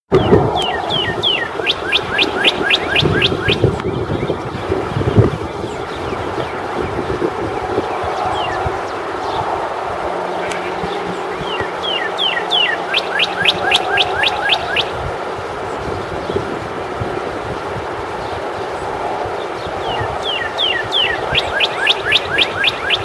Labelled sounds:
Northern Cardinal (Cardinalis cardinalis)
- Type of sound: song
- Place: Junction, Kimble County, Texas, United States
- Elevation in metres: 500
- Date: 2015-02-01 08:00